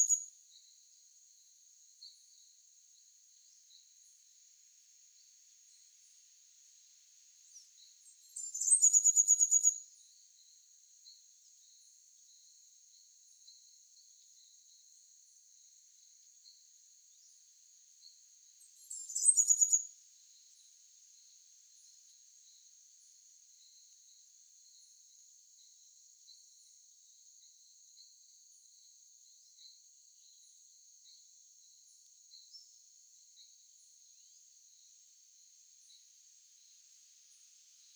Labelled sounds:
Slate-colored Seedeater (Sporophila schistacea)